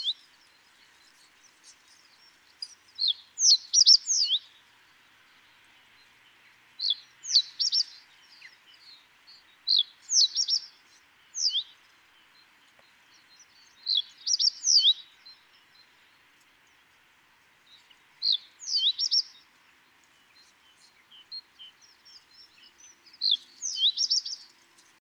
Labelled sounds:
Common Reed Bunting (Emberiza schoeniclus)
- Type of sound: song